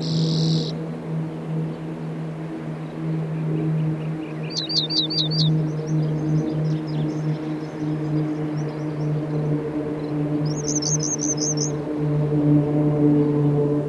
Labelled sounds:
Rock Wren (Salpinctes obsoletus)
- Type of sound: song